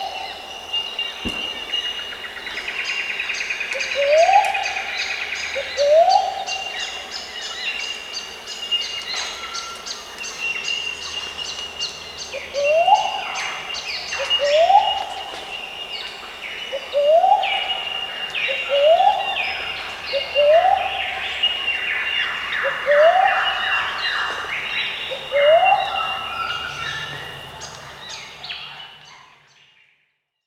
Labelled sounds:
Brown Cuckoo-Dove (Macropygia phasianella)
- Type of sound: call